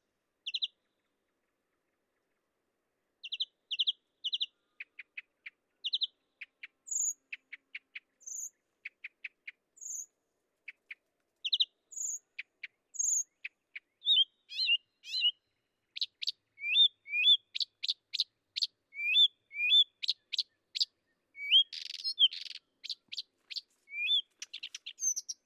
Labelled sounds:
Blyth's Reed Warbler (Acrocephalus dumetorum)
- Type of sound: song